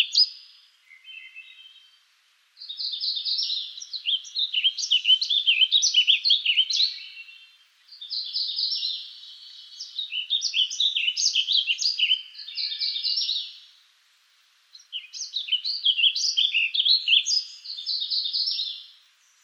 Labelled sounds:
Warbling Vireo (Vireo gilvus)
- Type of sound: song